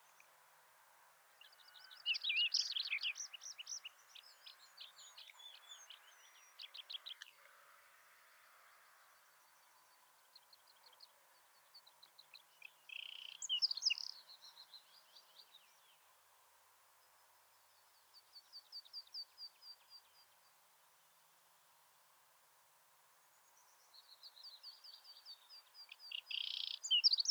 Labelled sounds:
Whinchat (Saxicola rubetra)
- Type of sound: song